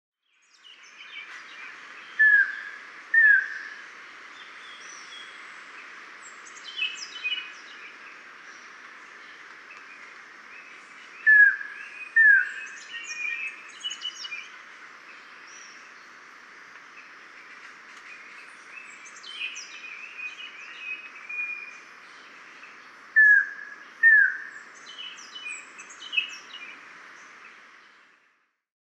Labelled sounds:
Collared Trogon (Trogon collaris)
- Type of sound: song
- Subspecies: aurantiiventris